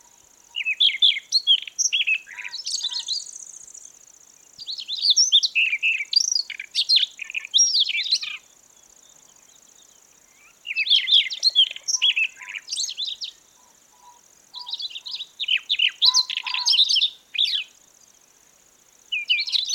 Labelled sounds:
Siberian Rubythroat (Calliope calliope)
- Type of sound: song